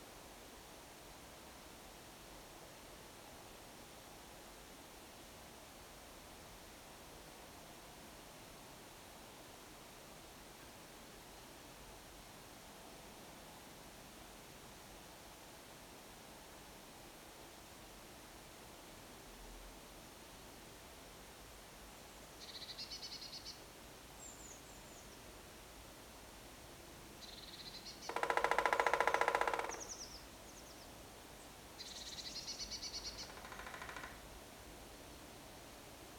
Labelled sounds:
Eurasian Three-toed Woodpecker (Picoides tridactylus)
- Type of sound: drumming